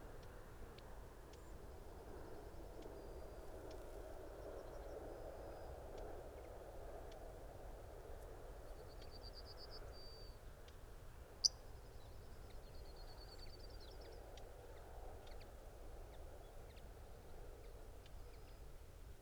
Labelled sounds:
Corn Bunting (Emberiza calandra)
- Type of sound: call